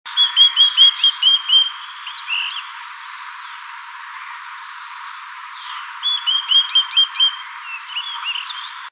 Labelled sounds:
White-browed Nuthatch (Sitta victoriae)
- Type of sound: song
- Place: Mindat, Chin State, Myanmar
- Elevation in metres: 2600
- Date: 2018-04-02 10:00